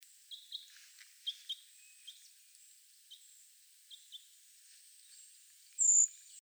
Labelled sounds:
Red Crossbill (Loxia curvirostra)
- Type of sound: flight call
- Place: Mesa El Campanero, Yécora, Sonora, Mexico
- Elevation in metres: 2100
- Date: 2018-07-30 11:46
- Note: in flight, single bird (naked eye); Type 6